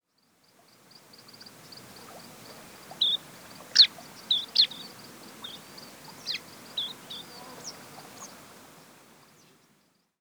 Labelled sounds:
Red-necked Stint (Calidris ruficollis)
- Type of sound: call, flight call
- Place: Jiuduansha Wetland National Nature Reserve, Shanghai, China
- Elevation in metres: 0
- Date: 2023-09-08 13:16
- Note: mixed flock of Red-necked and Long-toed Red-necked at 0:03.7, 0:04.5, 0:06.2 Long-toed at 0:03, 0:04.3, 0:04.7, 0:05.4, 0:06.7, 0:07.1